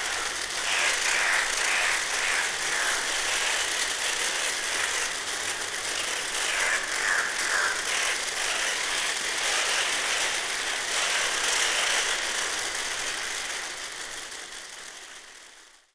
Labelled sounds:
Oilbird (Steatornis caripensis)